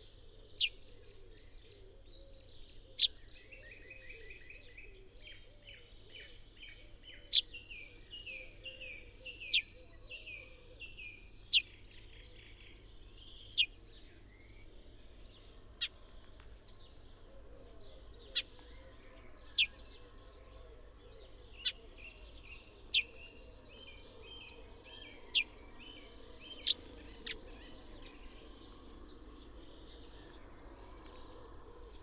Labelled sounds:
Eurasian Tree Sparrow (Passer montanus)